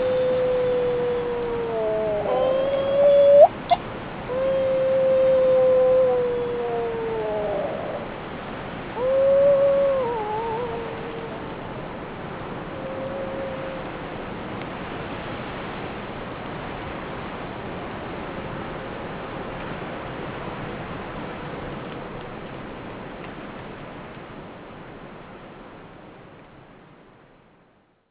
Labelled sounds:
Magenta Petrel (Pterodroma magentae)
- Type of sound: call